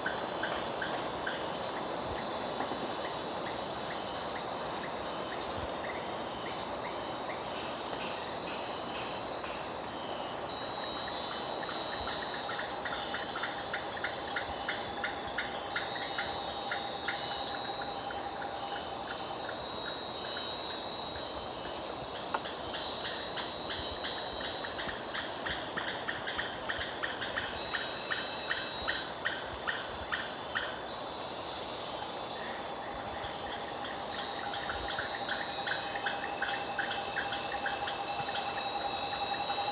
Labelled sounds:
Black-capped Screech Owl (Megascops atricapilla)
- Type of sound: song